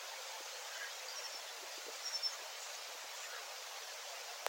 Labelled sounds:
Dunnock (Prunella modularis)
- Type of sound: flight call
- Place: Lug, Općina Bilje, Osijek-Baranja County, Croatia
- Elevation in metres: 80
- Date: 2021-10-12 09:00